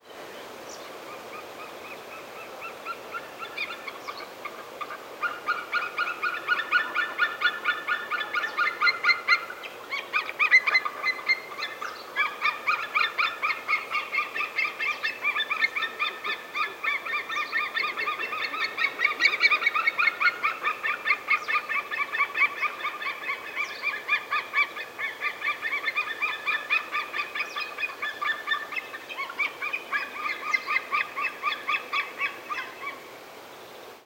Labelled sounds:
White-tailed Eagle (Haliaeetus albicilla)
- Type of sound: call
- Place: Landkreis Vorpommern-Greifswald (near Bugewitz), Mecklenburg-Vorpommern, Germany
- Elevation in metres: 0
- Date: 2020-07-13 13:30